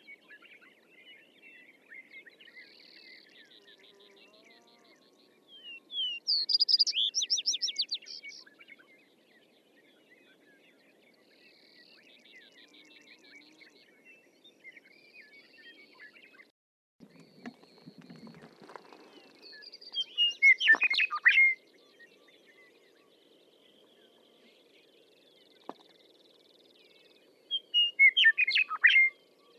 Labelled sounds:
Vesper Sparrow (Pooecetes gramineus)
- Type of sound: song